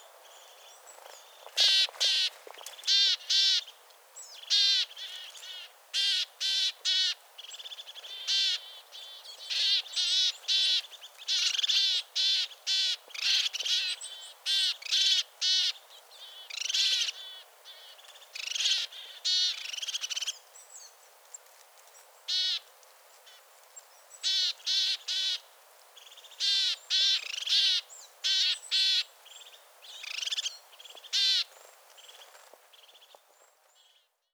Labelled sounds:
Willow Tit (Poecile montanus)
- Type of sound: call
- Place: Flühli, Entlebuch, Luzern, Switzerland
- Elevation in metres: 1400
- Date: 2022-10-05 14:00